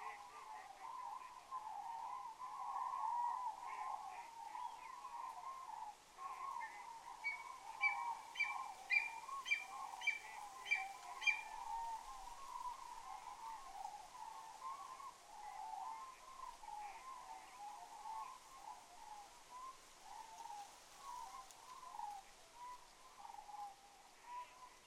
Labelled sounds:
Greater Spotted Eagle (Clanga clanga)
- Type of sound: call